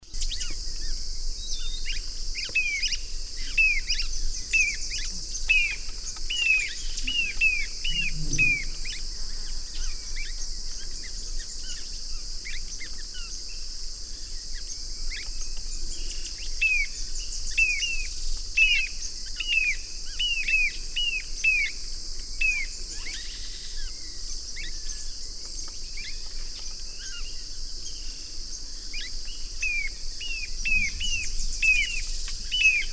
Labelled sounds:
Sclater's Antwren (Myrmotherula sclateri)
- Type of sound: song
- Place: 10km southeast of Borba, AM, Brazil
- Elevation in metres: 40
- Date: 2004-08-14 16:32
- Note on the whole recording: terra firme forest - same pair as in XC66634